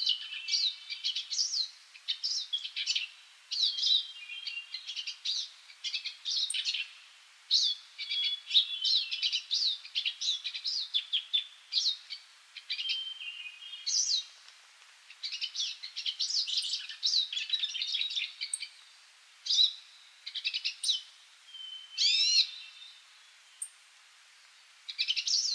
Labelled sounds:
Pine Siskin (Spinus pinus)